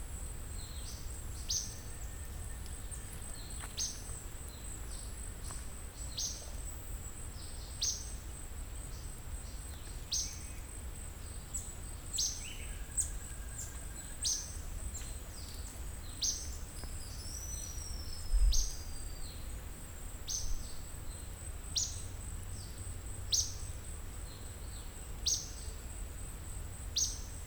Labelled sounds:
Acadian Flycatcher (Empidonax virescens)
- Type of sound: call